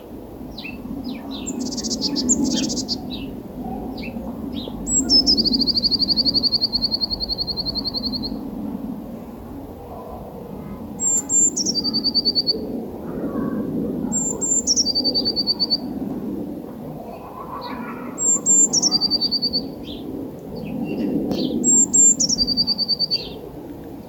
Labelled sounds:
Eurasian Blue Tit (Cyanistes caeruleus)
- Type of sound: call
- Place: Arrondissement Antwerpen (near Antwerpen), Antwerpen, Vlaams Gewest, Belgium
- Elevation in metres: 10
- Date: 2020-04-01